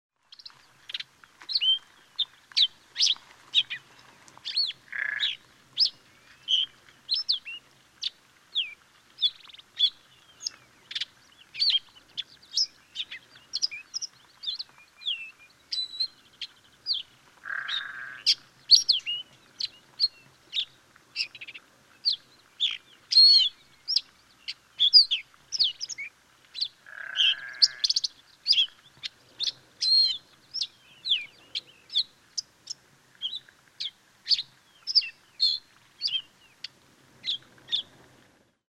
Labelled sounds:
Karoo Scrub Robin (Cercotrichas coryphoeus)
- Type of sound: song
- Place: NE of Calvinia, Northern Cape, South Africa
- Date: 2017-09-20 07:00